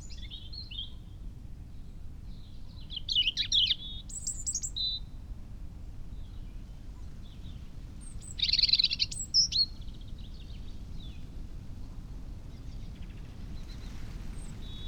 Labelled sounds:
European Robin (Erithacus rubecula)
- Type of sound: song